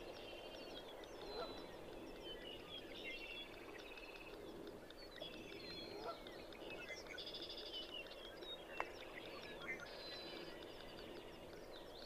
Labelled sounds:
Yellow Rail (Coturnicops noveboracensis)
- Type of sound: song